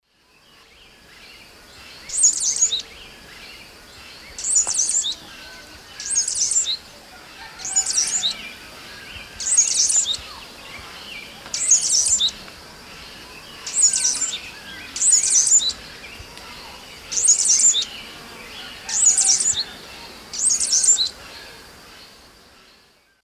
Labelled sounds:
Dull-colored Grassquit (Asemospiza obscura)
- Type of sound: song
- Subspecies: pauper
- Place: Azuay: upper Yunguilla Valley, Ecuador
- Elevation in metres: 1650